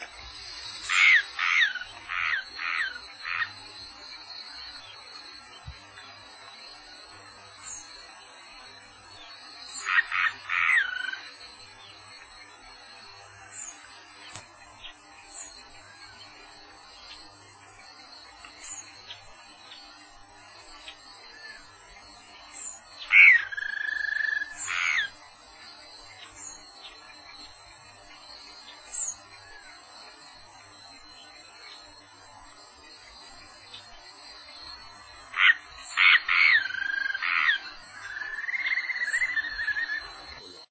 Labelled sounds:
Swainson's Flycatcher (Myiarchus swainsoni)